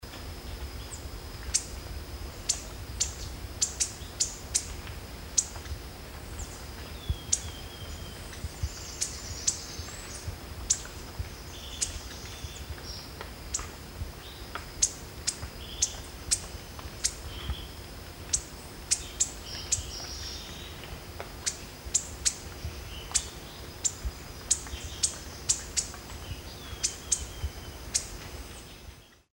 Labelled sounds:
Yellow-throated Bush Tanager (Chlorospingus flavigularis)
- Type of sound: call
- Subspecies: marginatus
- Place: Pichincha: ridge between Río Mindo and Río Nambillo, 3 km SE Mindo, Ecuador
- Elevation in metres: 1500
- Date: 2009-02-10 09:30